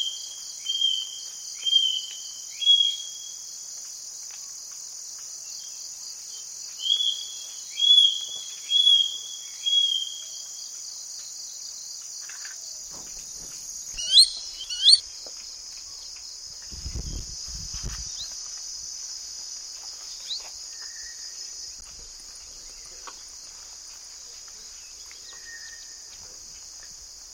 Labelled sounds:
Variable Goshawk (Accipiter hiogaster)